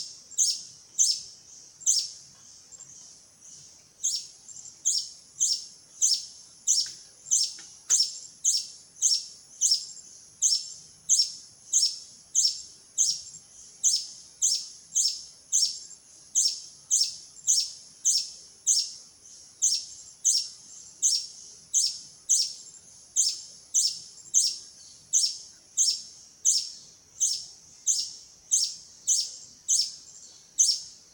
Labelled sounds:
Long-billed Hermit (Phaethornis longirostris)
- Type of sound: song